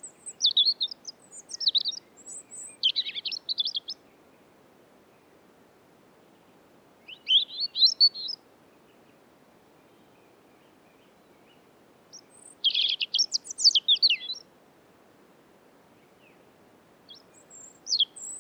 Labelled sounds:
European Robin (Erithacus rubecula)
- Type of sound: song